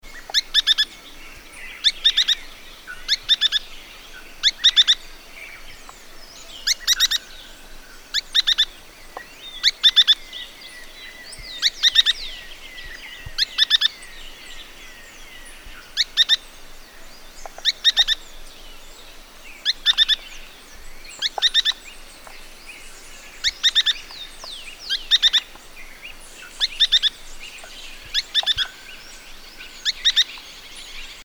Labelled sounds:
Spix's Spinetail (Synallaxis spixi)
- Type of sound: canto
- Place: Trilha do Portal do Céu, Patrimonio da Penha-ES, Espírito Santo, Brazil
- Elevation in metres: 850
- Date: 2016-09-20 11:10